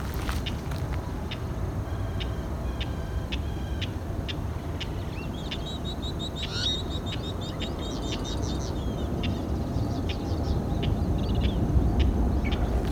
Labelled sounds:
Ridgway's Rail (Rallus obsoletus)
- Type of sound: call
- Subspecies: yumanensis
- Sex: male
- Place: Nevada (near Las Vegas), Clark County, Nevada, United States
- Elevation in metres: 480
- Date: 2017-05-07 14:30
- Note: Recorded on iPhone 7 using Rode recording app. Bird began calling in response to another nearby rail with similar call. I watched the bird forage for the next hour along the edge of thick cat tails. Partly cloudy day, cool temperatures